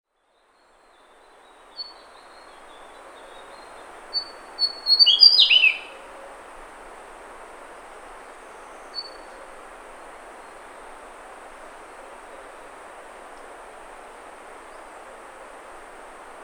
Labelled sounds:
Javan Tesia (Tesia superciliaris)
- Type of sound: song
- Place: Gunung Gede National Park, Java, Indonesia
- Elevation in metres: 1500